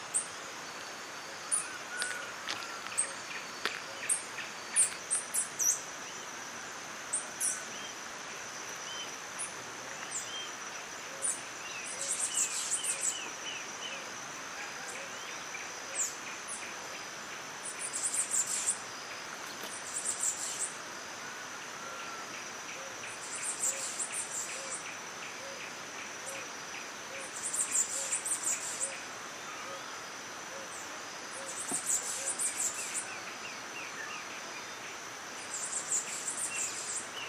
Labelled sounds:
Bananaquit (Coereba flaveola)
- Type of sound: call, song
- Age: adult
- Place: Monte Alegre, Comunidade Tinguizal Kalunga, Goiás, Brazil
- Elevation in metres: 460
- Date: 2023-03-26 7:03
- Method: in the hand